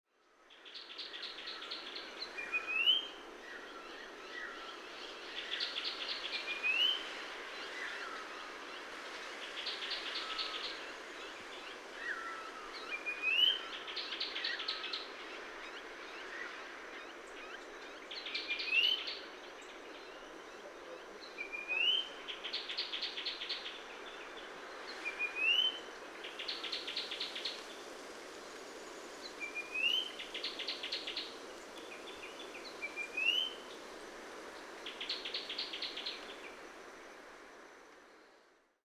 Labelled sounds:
Red-tailed Vanga (Calicalicus madagascariensis)
- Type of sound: call
- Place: Zombitse NP, Toliara Prov., Madagascar
- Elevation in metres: 800
- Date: 2015-11-04 08:42